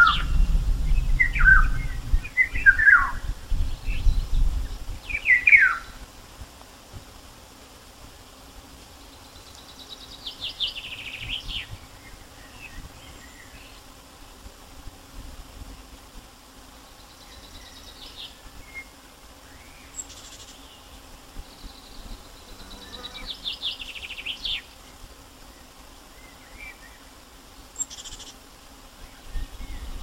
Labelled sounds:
Eurasian Golden Oriole (Oriolus oriolus)
- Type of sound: song